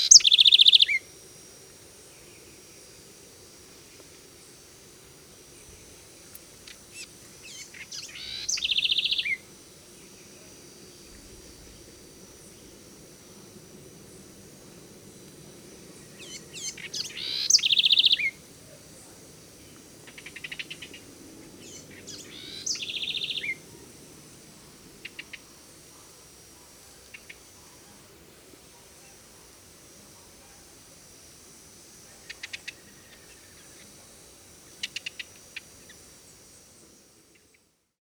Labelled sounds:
House Wren (Troglodytes aedon)